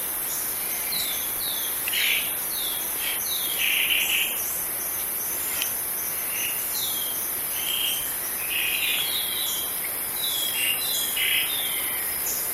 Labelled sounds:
Bronze-green Euphonia (Euphonia mesochrysa)
- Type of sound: call
- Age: adult
- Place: Hatun Sumaku (near Guamani), Cantón Archidona, Napo, Ecuador
- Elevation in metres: 1500
- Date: 2022-10-05 06:04
- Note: Calling from forest